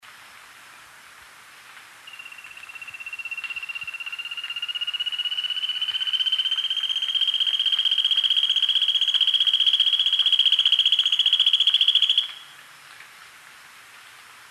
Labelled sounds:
Black-cheeked Gnateater (Conopophaga melanops)
- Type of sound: song
- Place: Serra do Ouro, Estação Ecológica de Murici, Murici, Alagoas, Brazil
- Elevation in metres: 480
- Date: 2002-10-08 9:30
- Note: DCB 425-13